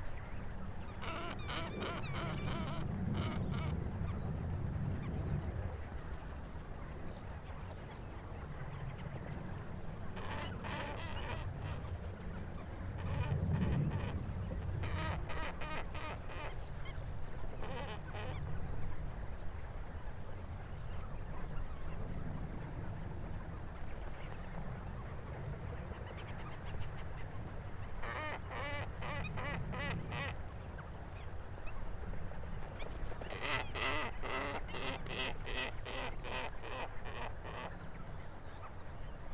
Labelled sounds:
Glossy Ibis (Plegadis falcinellus)
- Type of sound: flight call